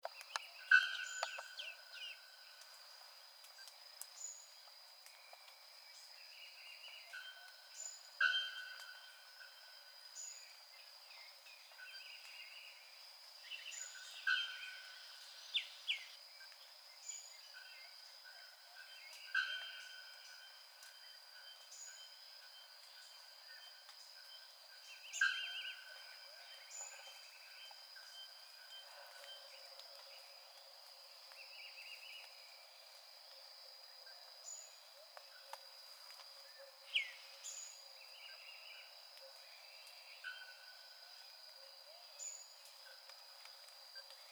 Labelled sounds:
Bare-throated Bellbird (Procnias nudicollis)
- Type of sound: song
- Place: São Luiz do Paraitinga, São Paulo, Brazil
- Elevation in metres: 1000
- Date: 2011-11-12 18:30